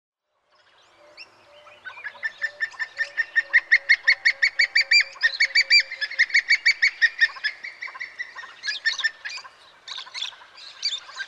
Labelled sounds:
Bradfield's Hornbill (Lophoceros bradfieldi)